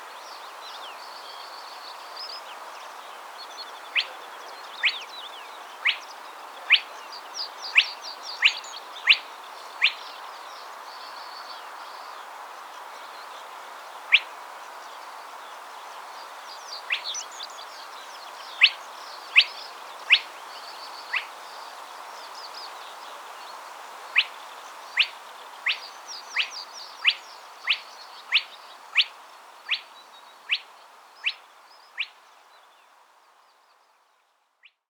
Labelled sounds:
Spotted Crake (Porzana porzana)
- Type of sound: song